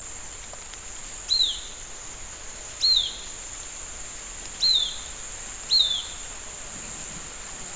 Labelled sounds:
Grey-crowned Flatbill (Tolmomyias poliocephalus)
- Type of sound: song
- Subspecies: klagesi
- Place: Rio Grande area, Bolivar, Venezuela
- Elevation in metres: 100
- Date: 2002-07-23 09:30
- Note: ID certainty 90%. (Archiv. tape 151 side A track 33 seq. A)